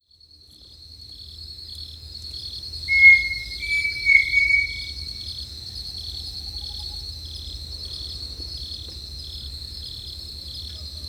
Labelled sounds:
Pavonine Cuckoo (Dromococcyx pavoninus)
- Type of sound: song
- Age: adult
- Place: Brasilia, Federal District, Brazil
- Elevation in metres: 950
- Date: 2023-10-21 04:06
- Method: in the hand